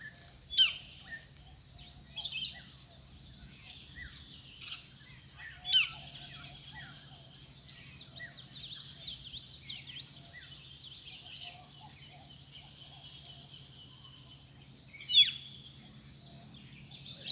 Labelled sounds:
Australasian Figbird (Sphecotheres vieilloti)
- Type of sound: song
- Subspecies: ashbyi
- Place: Muirhead, City of Darwin, Northern Territory, Australia
- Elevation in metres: 20
- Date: 2021-12-04 07:31